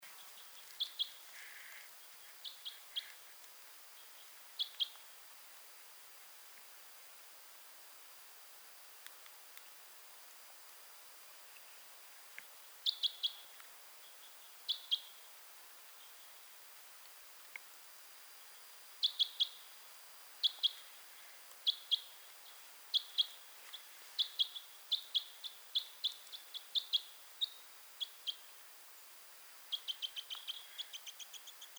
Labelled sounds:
Red Crossbill (Loxia curvirostra)
- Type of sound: flight call
- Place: Crest Trail, Chiricahua Mountains, United States
- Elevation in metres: 2700
- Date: 2011-09-24 10:14
- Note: ID as "Type 6" courtesy of Craig Benkman; perched, but flight calls type vocalizations); 1st recording of them (see XC398658 for perched type calls)